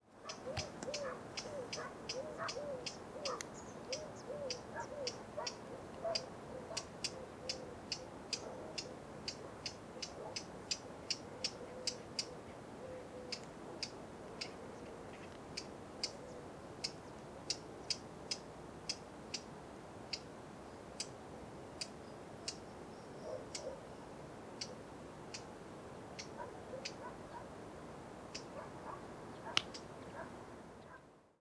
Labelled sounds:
Eurasian Blackcap (Sylvia atricapilla)
- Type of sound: call
- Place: Luz, Tavira, Faro, Portugal
- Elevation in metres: 0
- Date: 2024-01-23 17:49